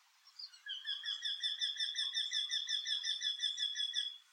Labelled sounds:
Eurasian Wryneck (Jynx torquilla)
- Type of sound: song
- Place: Kupina, Općina Oprisavci, Brodsko-posavska županija, Croatia
- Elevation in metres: 80
- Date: 2020-04-10 08:00